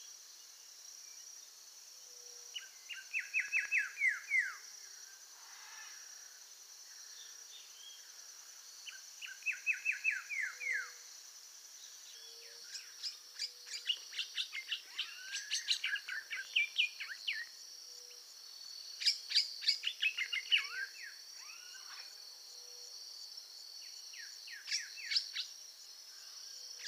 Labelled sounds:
Blue-grey Saltator (Saltator coerulescens)